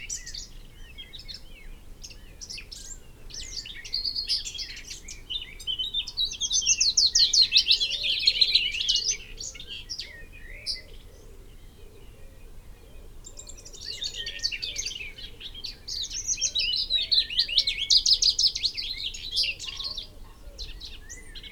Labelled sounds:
Willow Warbler (Phylloscopus trochilus)
- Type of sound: song